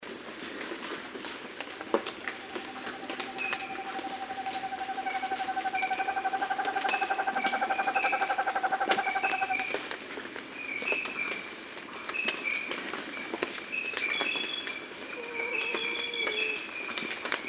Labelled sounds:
Black-capped Screech Owl (Megascops atricapilla)
- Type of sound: song
- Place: Reserva Natural da Vale do Rio Doce, ES, Brazil
- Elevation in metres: 40
- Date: 2004-03-15 04:49